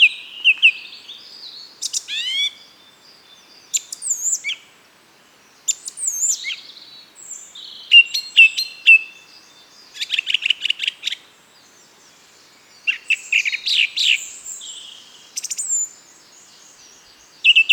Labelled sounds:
Song Thrush (Turdus philomelos)
- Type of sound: song